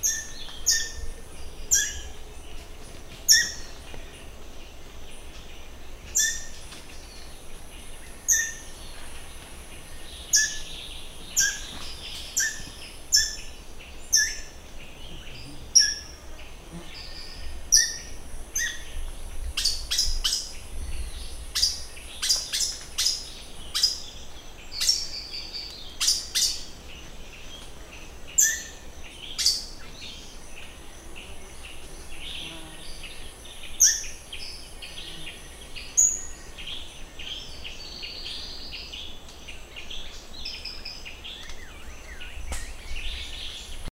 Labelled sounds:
Bernier's Vanga (Oriolia bernieri)
- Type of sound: call